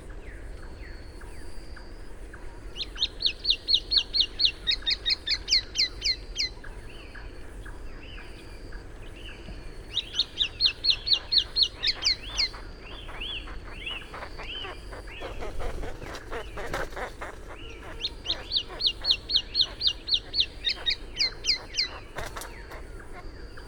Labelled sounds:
Brown-backed Honeyeater (Ramsayornis modestus)
- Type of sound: song